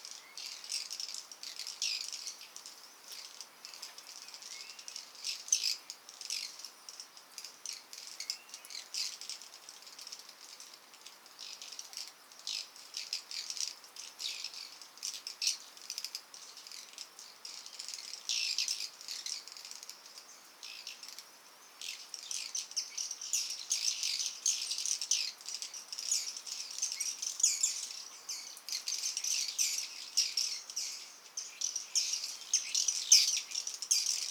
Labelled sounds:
Mascarene Swiftlet (Aerodramus francicus)